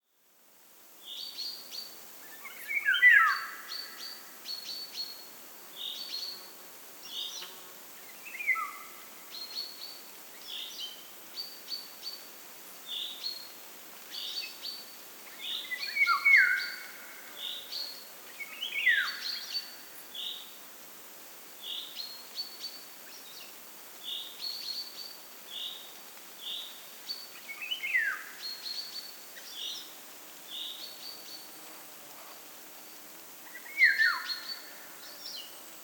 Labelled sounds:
Eurasian Golden Oriole (Oriolus oriolus)
- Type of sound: alarm call, call, song
- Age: adult, juvenile
- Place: Białowieża Forest (near Stare Masiewo), Hajnówka County, Podlaskie Voivodeship, Poland
- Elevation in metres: 170
- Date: 2021-07-24 11:45